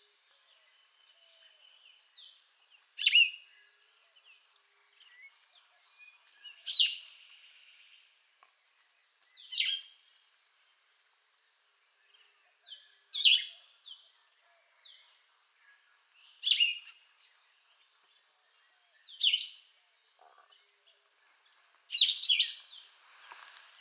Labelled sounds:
Plumbeous Vireo (Vireo plumbeus)
- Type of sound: song